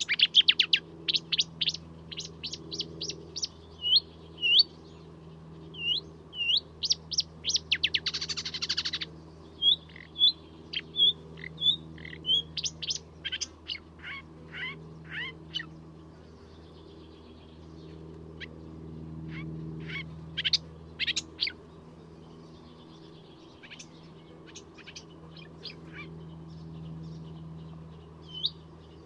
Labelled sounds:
Marsh Warbler (Acrocephalus palustris)
- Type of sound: song